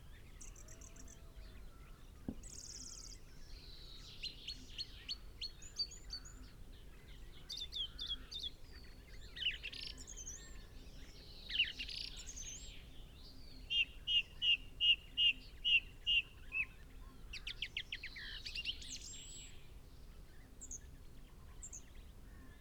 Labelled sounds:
Song Thrush (Turdus philomelos)
- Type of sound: song